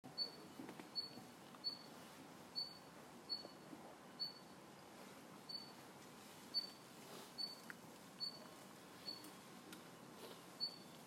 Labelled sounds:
Rufous-gorgeted Flycatcher (Ficedula strophiata)
- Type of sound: call
- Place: Hong Kong, Southern District, Hong Kong Island, China
- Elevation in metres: 150
- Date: 2018-02-19 11:30